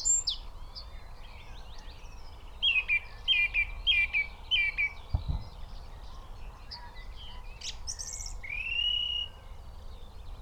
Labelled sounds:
Song Thrush (Turdus philomelos)
- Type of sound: song